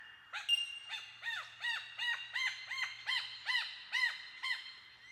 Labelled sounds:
Superb Lyrebird (Menura novaehollandiae)
- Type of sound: song
- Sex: male
- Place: Watagans National Park (near Laguna), New South Wales, Australia
- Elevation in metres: 380
- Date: 2013-07-10 10:00
- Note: mimicry: Noisy Friarbird